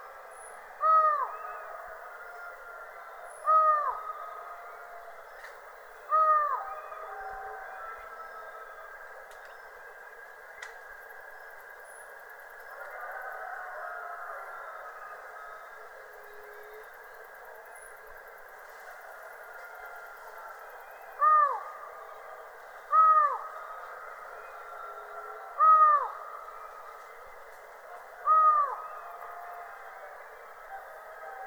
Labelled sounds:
Collared Forest Falcon (Micrastur semitorquatus)
- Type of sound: song